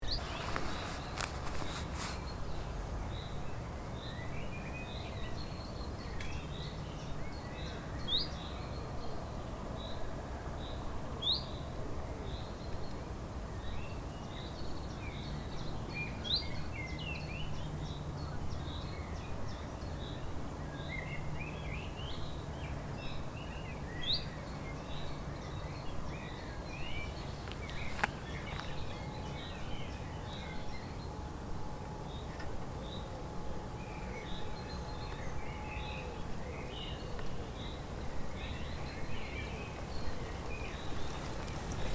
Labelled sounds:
Common Chiffchaff (Phylloscopus collybita)
- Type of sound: song
- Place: Göttingen, Niedersachsen, Germany
- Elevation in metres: 200
- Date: 2019-04-25 16:30